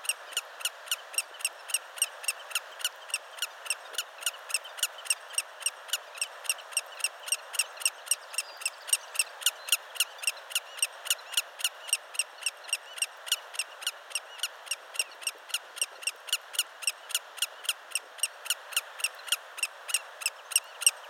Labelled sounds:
Willet (Tringa semipalmata)
- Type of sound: call